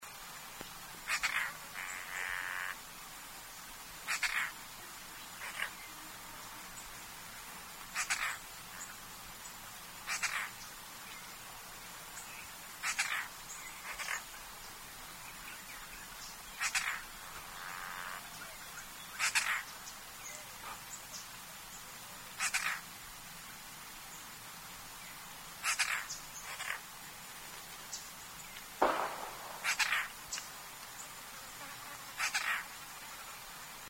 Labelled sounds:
Squirrel Cuckoo (Piaya cayana)
- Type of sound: alarm rattles
- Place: Old Leon Road, Nicaragua
- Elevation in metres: 50
- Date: 2003-11-09 09:00